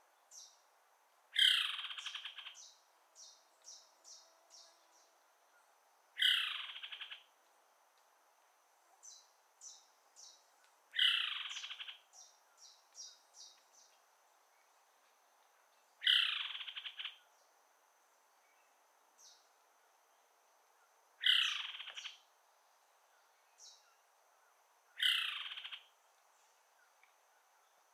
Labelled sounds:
Masked Trogon (Trogon personatus)
- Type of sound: call